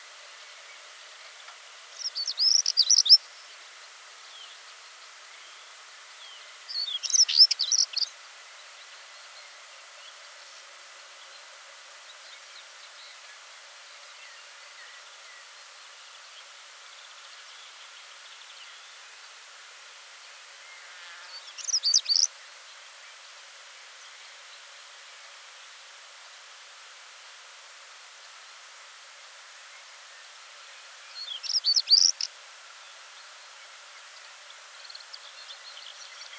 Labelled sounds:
European Stonechat (Saxicola rubicola)
- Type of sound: song
- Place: Landkreis Vorpommern-Greifswald (near Neuenkirchen), Mecklenburg-Vorpommern, Germany
- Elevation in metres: 0
- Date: 2021-06-19 21:15
- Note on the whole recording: Bird sat on a stick in a mewed meadow, about 50m away; Tascam DR-100 MKiii + 40cm parabola; wav: 48 kHz 24 bit; 1m19s; mp3: 320 kBps; HP 1000Hz 12dB; 1m19s